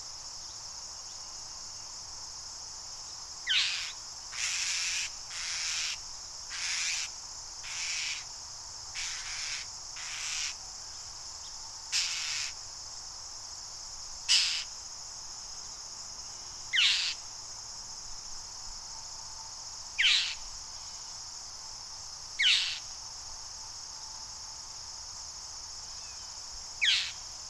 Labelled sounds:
Northern Mockingbird (Mimus polyglottos)
- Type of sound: alarm call